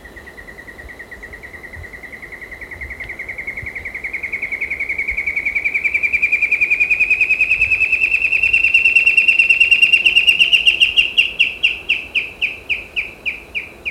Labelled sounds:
Tyrannine Woodcreeper (Dendrocincla tyrannina)
- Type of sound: song